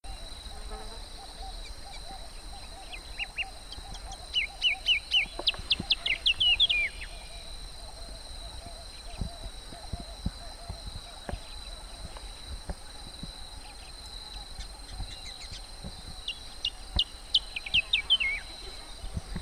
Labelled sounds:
Moustached Grass Warbler (Melocichla mentalis)
- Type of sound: song
- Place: Mole National Park, Ghana
- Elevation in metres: 460
- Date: 2013-09-22 17:30